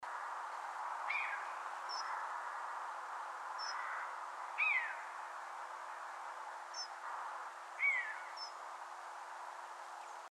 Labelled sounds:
Common Buzzard (Buteo buteo)
- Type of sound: call, flight call
- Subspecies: buteo
- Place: Middown Farm, Brighton and Hove, England, United Kingdom
- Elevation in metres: 80
- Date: 2020-11-04 12:39